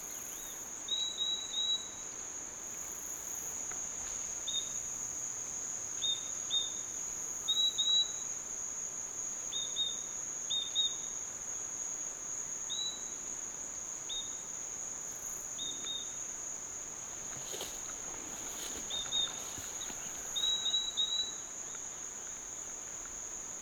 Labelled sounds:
Purple-throated Euphonia (Euphonia chlorotica)